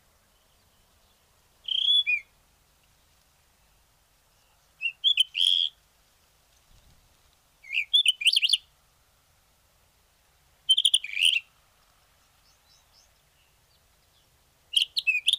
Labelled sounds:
Rufous-tailed Scrub Robin (Cercotrichas galactotes)
- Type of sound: song